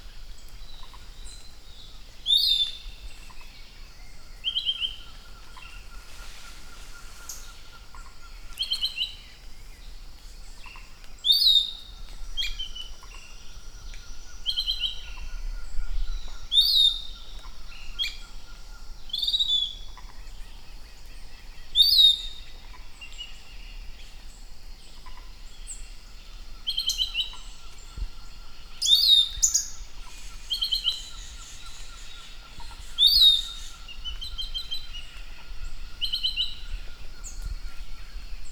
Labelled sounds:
Piratic Flycatcher (Legatus leucophaius)
- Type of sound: song